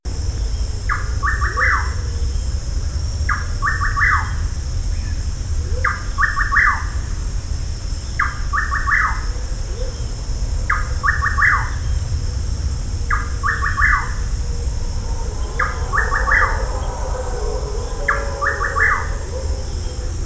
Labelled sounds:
Rufous Nightjar (Antrostomus rufus)
- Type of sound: grunts, song
- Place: Finca Bayano (La Jagua Marsh), Panama
- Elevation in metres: 0
- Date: 2018-01-25 06:13
- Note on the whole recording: Many songs and grunts throughout. Probably the same birds as in XC410252. Same location as XC399709